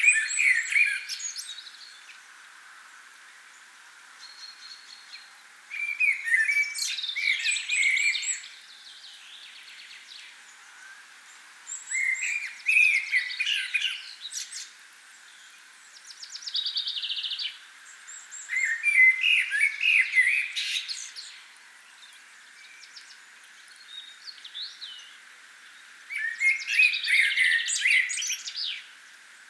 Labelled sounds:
Common Blackbird (Turdus merula)
- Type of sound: song